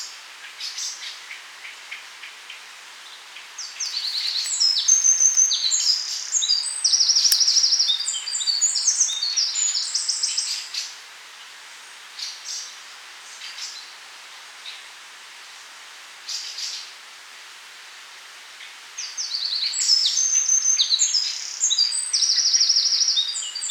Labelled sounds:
Eurasian Wren (Troglodytes troglodytes)
- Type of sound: song